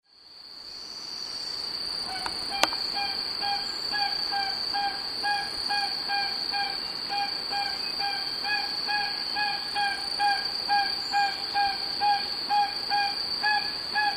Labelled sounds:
Crested Guan (Penelope purpurascens)
- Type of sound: call
- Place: Parque Nacional Pico Bonito, Sector Sur - Corozal, Atlantida, Honduras
- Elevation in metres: 1800
- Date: 2012-06-09 06:00